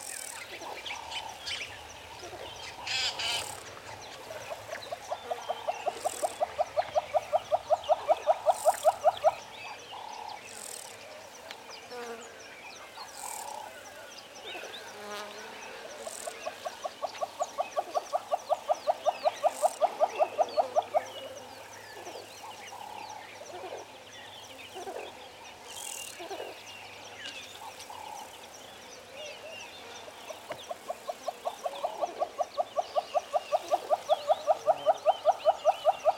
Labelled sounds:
Southern Yellow-billed Hornbill (Tockus leucomelas)
- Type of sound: duet